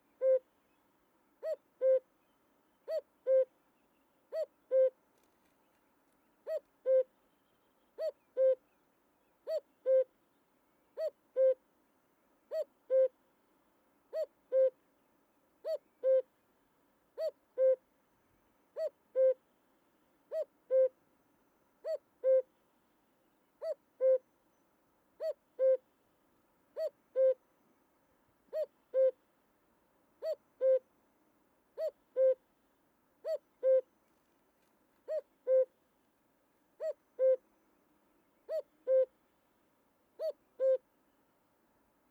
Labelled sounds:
Common Cuckoo (Cuculus canorus)
- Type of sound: call